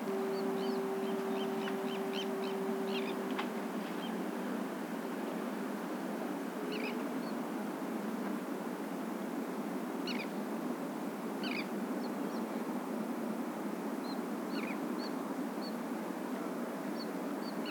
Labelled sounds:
Elegant Tern (Thalasseus elegans)
- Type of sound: call